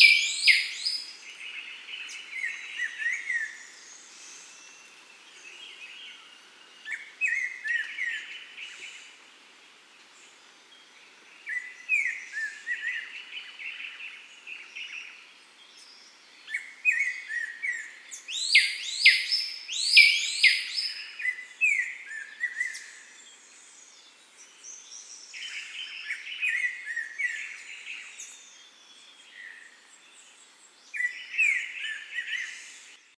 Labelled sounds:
Black-throated Grosbeak (Saltator fuliginosus)
- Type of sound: song